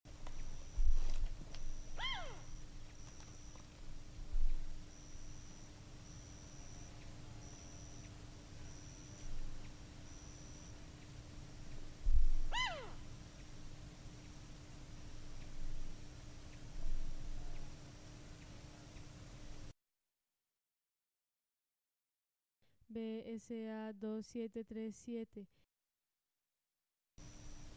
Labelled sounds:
Guianan Cock-of-the-rock (Rupicola rupicola)
- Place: PNN Chiribiquete, río Mesay Puerto abeja, Colombia
- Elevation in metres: 350
- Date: 1999-01-06